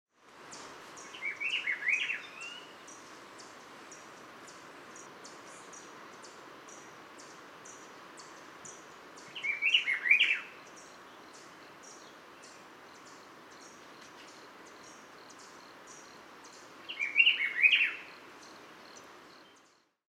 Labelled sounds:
Rufous-browed Peppershrike (Cyclarhis gujanensis)
- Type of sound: song
- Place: Finca Lerida, Panama
- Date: 2015-03-03 16:00